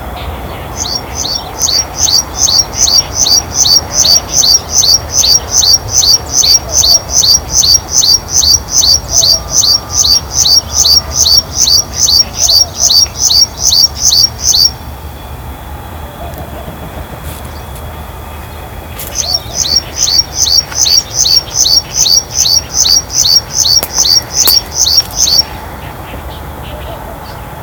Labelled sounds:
Graceful Prinia (Prinia gracilis)
- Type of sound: song
- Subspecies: yemenensis
- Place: Wadi Darbat, Dhofar, Oman
- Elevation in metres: 10
- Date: 2016-02-28 07:18
- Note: Male singing from top of 4m tall bush in wadi. Clamorous Reed Warbler singing in background